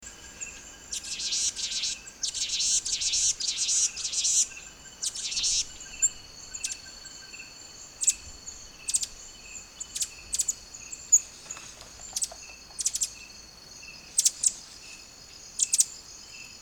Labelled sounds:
Grey Penduline Tit (Anthoscopus caroli)
- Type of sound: call, song
- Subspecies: caroli
- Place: North Swaka Forest Reserve, Mkushi, Central Province, Zambia
- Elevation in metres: 1200
- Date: 2023-12-17